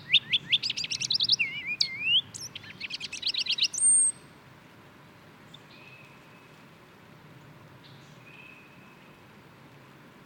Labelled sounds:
Purple Finch (Haemorhous purpureus)
- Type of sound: song